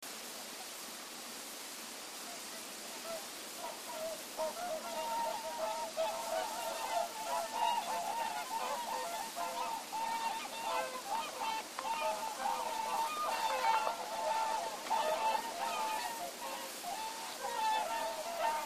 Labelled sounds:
Whooper Swan (Cygnus cygnus)
- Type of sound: call
- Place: Cresswell Pond, Northumberland, United Kingdom
- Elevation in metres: 1
- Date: 2010-11-02 17:00
- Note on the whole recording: a very windy day